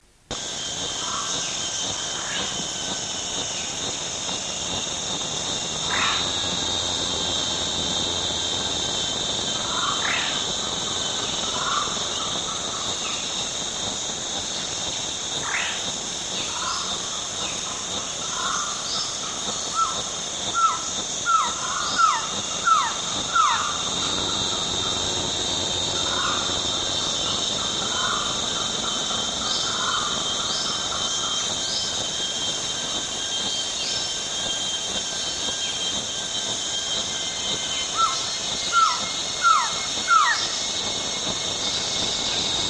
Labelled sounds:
Red-naped Trogon (Harpactes kasumba)
- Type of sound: song
- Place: Sabah; Danum Valley, Malaysia
- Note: Previously published on AVoCet as AV5192. Certainty: 100%. ID determined by: not specifically indicated; recordist normally sees birds recorded and indicates if any question; matches knowns. GPS: rough estimate from Google Earth. Recorded September 1990